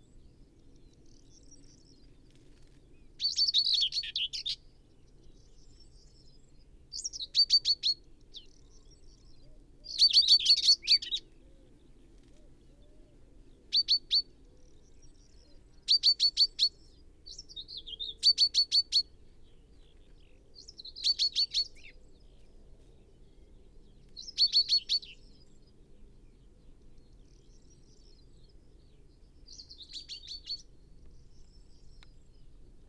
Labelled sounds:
Common Whitethroat (Curruca communis)